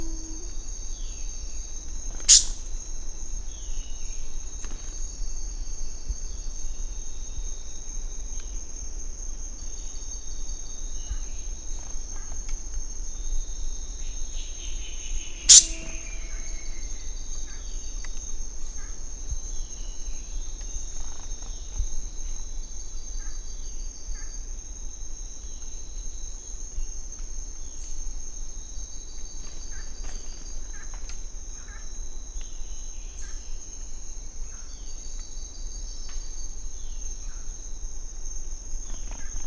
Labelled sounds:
Black-cheeked Gnateater (Conopophaga melanops)
- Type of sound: call
- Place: Macarani, Bahia, Brazil
- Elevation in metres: 320
- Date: 2016-09-25 17:30